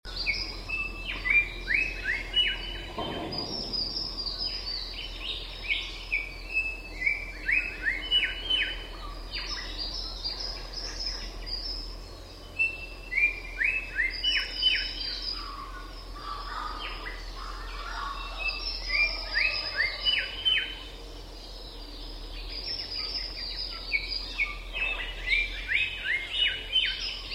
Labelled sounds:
Grey Whistler (Pachycephala simplex)
- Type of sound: song
- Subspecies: peninsulae
- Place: Julatten, Queensland, Australia
- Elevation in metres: 420
- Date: 2014-10-27 05:00
- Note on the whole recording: Dawn song, two males marking territory